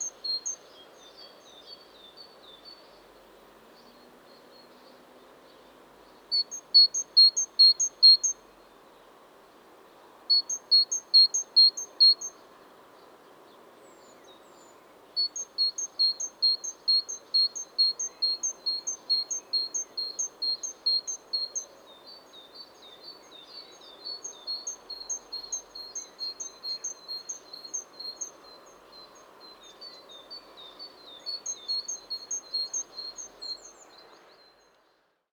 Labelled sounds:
Great Tit (Parus major)
- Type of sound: song